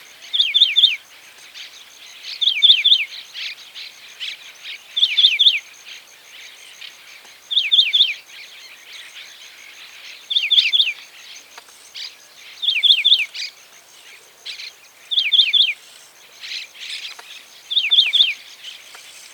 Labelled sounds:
Many-colored Chaco Finch (Saltatricula multicolor)
- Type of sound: song
- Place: Santa Fe, 11 km al Oeste (10 km al Este de Franck) Santa Fe, Argentina
- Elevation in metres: 28
- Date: 2010-10-02 16:30
- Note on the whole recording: Cantando en un alambrado